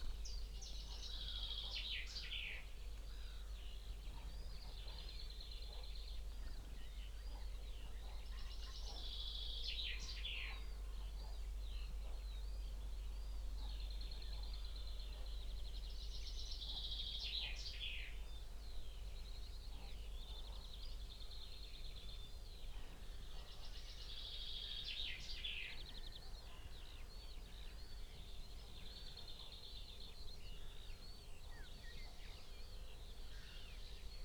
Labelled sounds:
Willow Warbler (Phylloscopus trochilus)